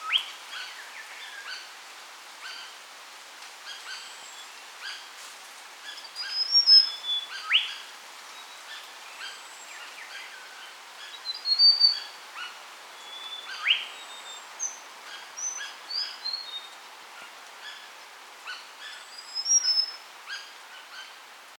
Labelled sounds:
Mountain Tailorbird (Phyllergates cucullatus)